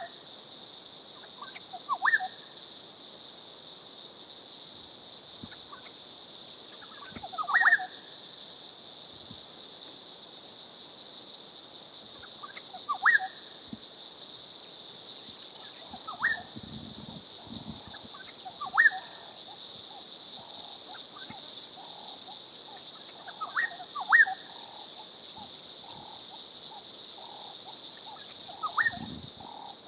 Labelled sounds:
Black-headed Oriole (Oriolus larvatus)
- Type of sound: song